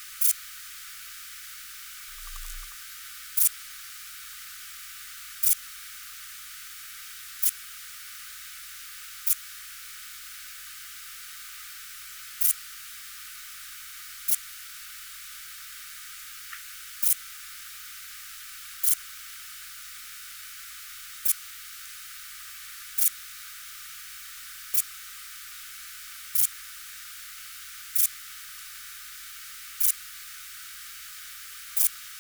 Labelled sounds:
Maquis Bush-cricket (Rhacocleis silvestrii)
- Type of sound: calling song